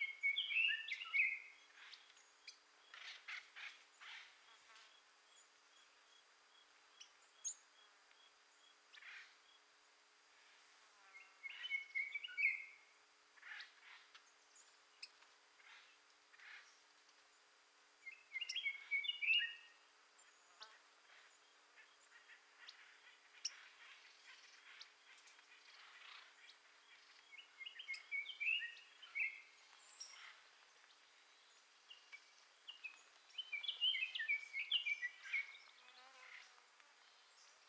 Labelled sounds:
Scott's Oriole (Icterus parisorum)
- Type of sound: song